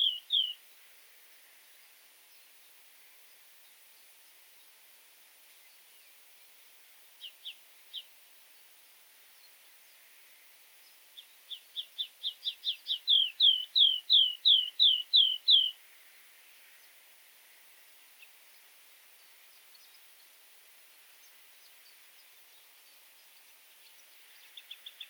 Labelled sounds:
Melodious Warbler (Hippolais polyglotta)
- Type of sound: song